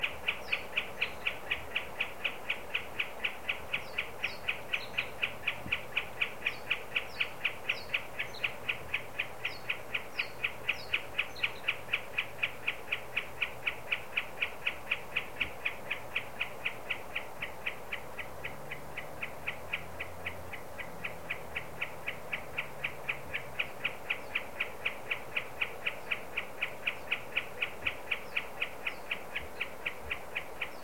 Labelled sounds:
Common Snipe (Gallinago gallinago)
- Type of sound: call
- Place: Norway Straumsbukta SNI, Norway
- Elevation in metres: 25
- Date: 2011-05-10 15:00